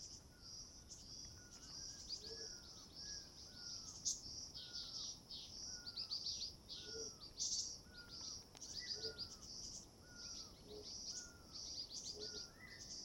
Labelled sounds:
Nepal Fulvetta (Alcippe nipalensis)